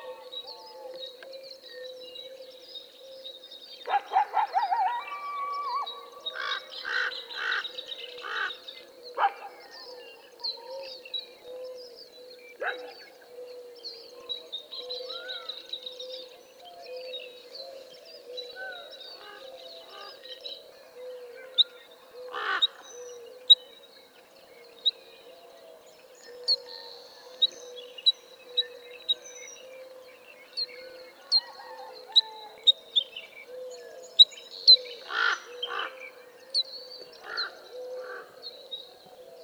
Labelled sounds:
Northern Raven (Corvus corax)
- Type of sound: call